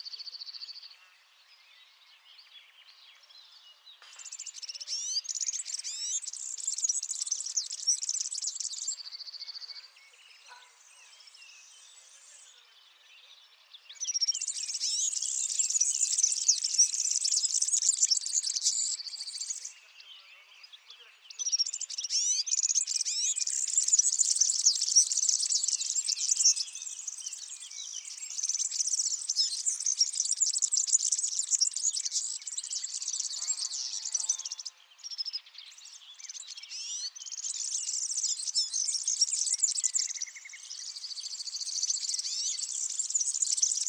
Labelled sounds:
European Serin (Serinus serinus)
- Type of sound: song